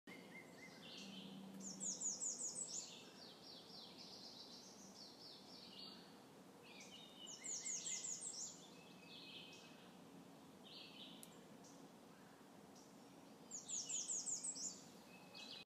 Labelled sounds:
American Redstart (Setophaga ruticilla)
- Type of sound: song
- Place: New Kensington, Allegheny County, Pennsylvania, United States
- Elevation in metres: 340
- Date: 2015-05-24 09:30
- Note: Song heard at seconds 1, 7 and 13. Also in background are Tennessee Warbler, Red-eyed Vireo and others